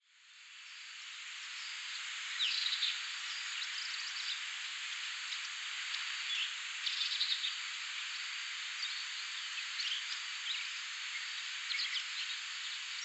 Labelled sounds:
Asian Brown Flycatcher (Muscicapa dauurica)
- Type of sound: subsong
- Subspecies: dauurica
- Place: Aft W'Lands Rd (near Singapore), Singapore
- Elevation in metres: 20
- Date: 2021-03-19 09:00